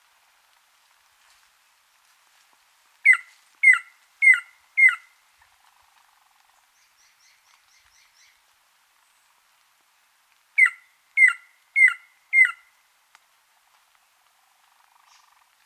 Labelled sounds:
Cajamarca Antpitta (Grallaria cajamarcae)